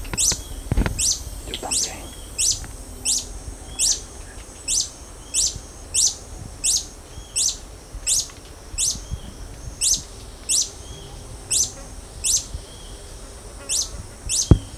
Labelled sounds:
Long-billed Hermit (Phaethornis longirostris)
- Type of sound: song